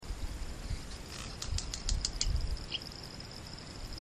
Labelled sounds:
Wren-like Rushbird (Phleocryptes melanops)
- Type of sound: call
- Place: Trilha do Talha-Mar, PARNA Lagoa do Peixe, Tavares, Rio Grande do Sul, Brazil
- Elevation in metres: 0
- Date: 2011-09-21 15:00
- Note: In bulrush patch in depression near dunes